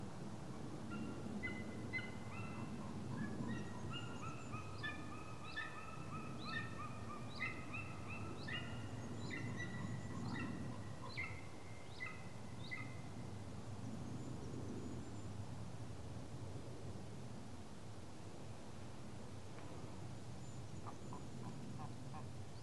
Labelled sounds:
Golden Eagle (Aquila chrysaetos)
- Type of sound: duet, An adult pair of Golden Eagles in a lovely conversation
- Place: Vindeln, Vindeln Municipality, Västerbottens län, Sweden
- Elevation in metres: 170
- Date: 2023-04-13 06:30